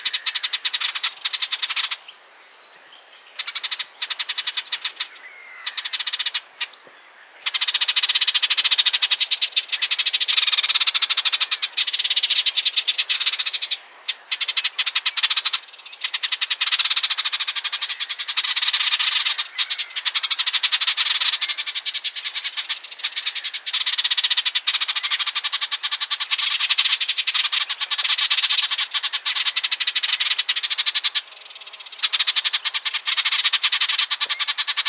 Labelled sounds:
Melodious Warbler (Hippolais polyglotta)
- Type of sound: alarm call